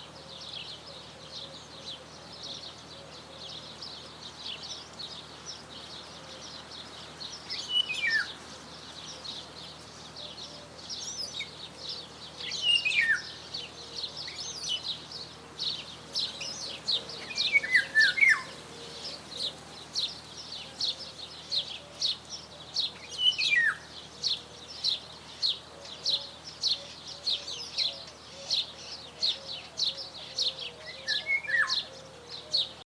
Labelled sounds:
Eurasian Golden Oriole (Oriolus oriolus)
- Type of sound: song